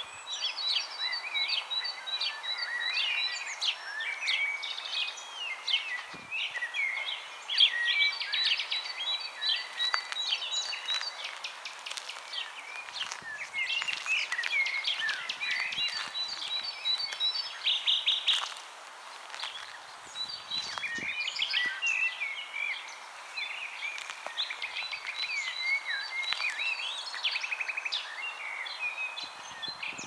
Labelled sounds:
Common Nightingale (Luscinia megarhynchos)
- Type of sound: song